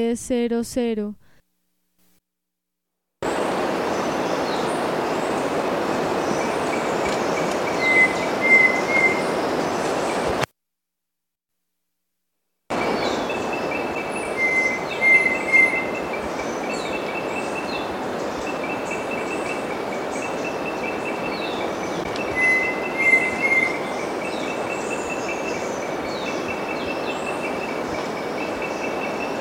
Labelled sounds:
White-bellied Antpitta (Grallaria hypoleuca)